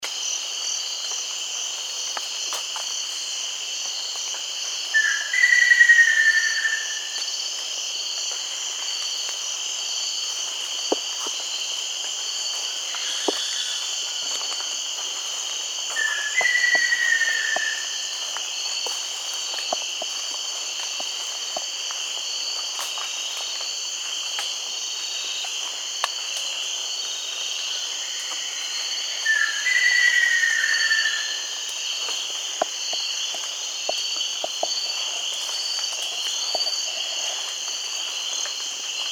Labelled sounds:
Black-faced Antthrush (Formicarius analis)
- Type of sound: song
- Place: Poti Hill, N Palumeu, Suriname
- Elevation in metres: 170
- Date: 2011-03-13 09:25